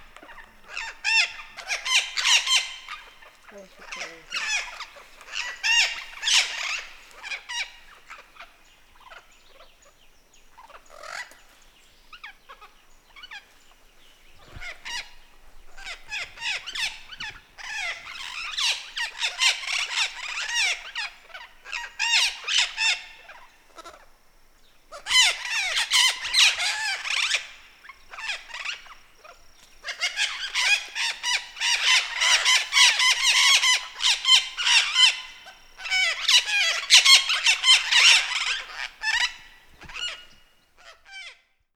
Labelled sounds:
Cuban Amazon (Amazona leucocephala)
- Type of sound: call